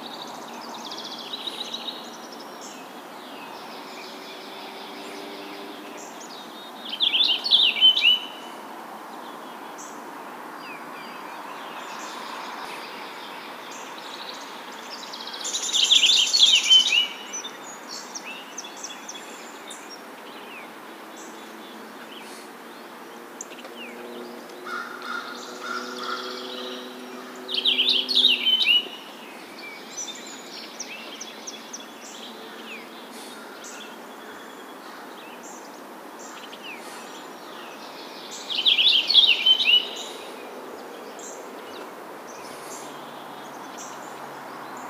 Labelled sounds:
Purple Finch (Haemorhous purpureus)
- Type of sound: song